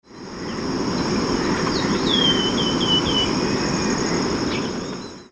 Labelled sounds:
Cinnamon Becard (Pachyramphus cinnamomeus)
- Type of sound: call
- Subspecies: cinnamomeus
- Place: Esmeraldas: 7 km WNW Lita, Ecuador
- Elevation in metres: 730
- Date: 1992-08-19